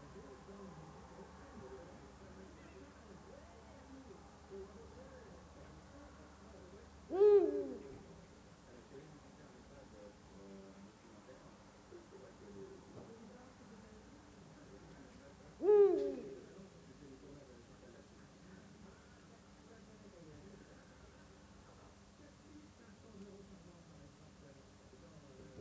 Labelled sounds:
Eurasian Eagle-Owl (Bubo bubo)
- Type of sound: song